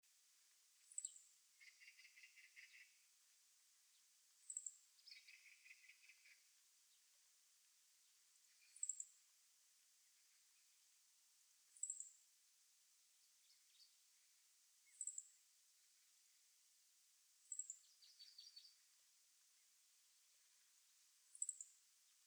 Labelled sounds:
Meadow Bunting (Emberiza cioides)
- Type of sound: call
- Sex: male
- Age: adult
- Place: 多伦湖, Duolun, Xilingol League, Inner Mongolia, China
- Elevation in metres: 1200
- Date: 2023-08-02 06:28